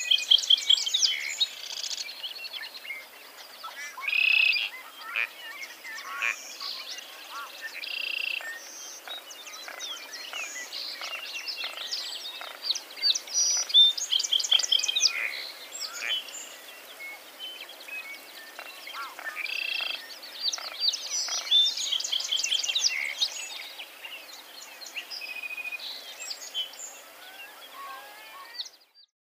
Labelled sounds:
Cinnamon Teal (Spatula cyanoptera)
- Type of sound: call